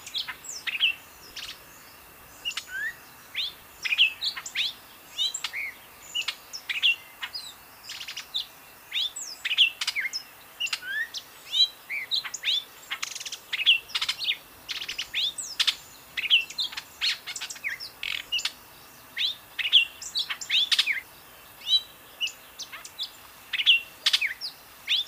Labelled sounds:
Hooded Oriole (Icterus cucullatus)